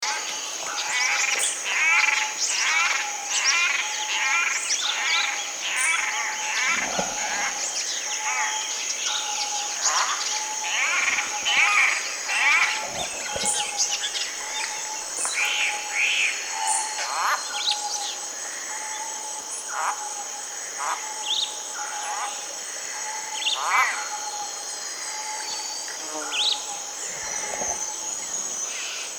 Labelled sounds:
Broad-billed Roller (Eurystomus glaucurus)
- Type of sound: call
- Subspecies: suahelicus
- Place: Malawi - Vwaza Marsh NP, north entrance, nr Rumphi, Northern Region, Malawi
- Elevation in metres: 1200
- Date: 2015-11-29 17:12